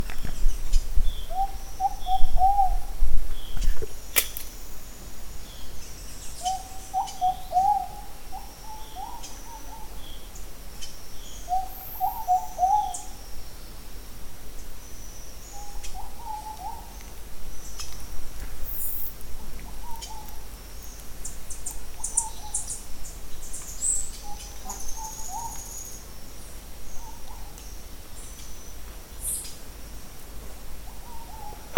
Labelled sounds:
Short-billed Pigeon (Patagioenas nigrirostris)
- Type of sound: song
- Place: El Copal Reserve, Costa Rica
- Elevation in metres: 1000
- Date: 2020-03-11 10:00